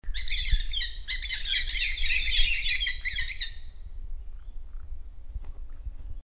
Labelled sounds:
Maroon-tailed Parakeet (Pyrrhura melanura)
- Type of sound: song
- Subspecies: chapmani
- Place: Huila, Municicpio Teruel, Vereda Corrales, Las Nubes, Colombia
- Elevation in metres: 2400
- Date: 2010-02-14